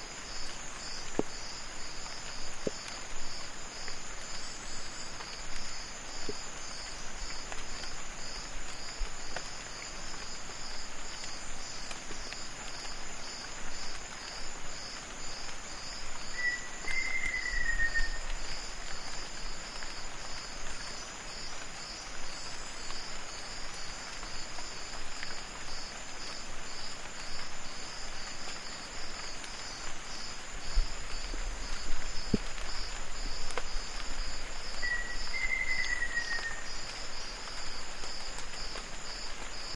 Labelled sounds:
Black-faced Antthrush (Formicarius analis)
- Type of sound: song